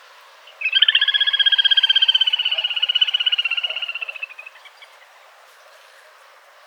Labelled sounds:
Little Grebe (Tachybaptus ruficollis)
- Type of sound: song
- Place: Braccagni, Grosseto, Italy
- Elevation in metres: 10
- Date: 2014-04-04 18:00